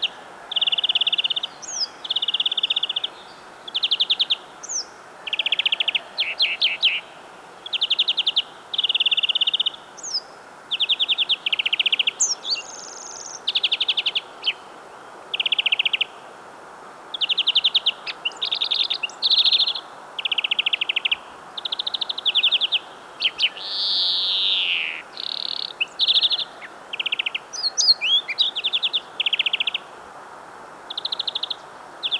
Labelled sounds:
European Greenfinch (Chloris chloris)